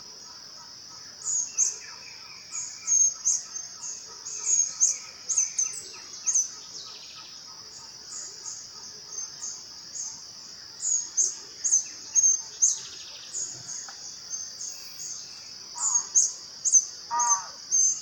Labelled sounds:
Rufous-tailed Hummingbird (Amazilia tzacatl)
- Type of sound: song
- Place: El Valle de Antón, Coclé Province, Panama
- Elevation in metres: 600
- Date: 2021-02-16 06:22